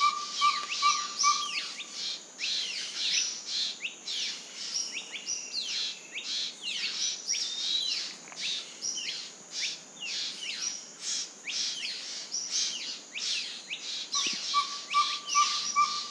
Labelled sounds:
Ferruginous Pygmy Owl (Glaucidium brasilianum)
- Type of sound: song